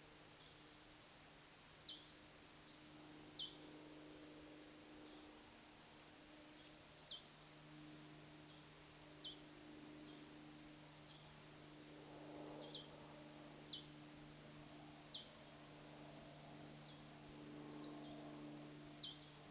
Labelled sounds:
Common Chiffchaff (Phylloscopus collybita)